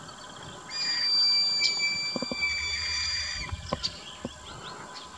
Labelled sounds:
Great Black Hawk (Buteogallus urubitinga)
- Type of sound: call
- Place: Rincón de los Ciervos, Departamento de Artigas, Uruguay
- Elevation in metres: 60
- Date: 2022-07-18 01:30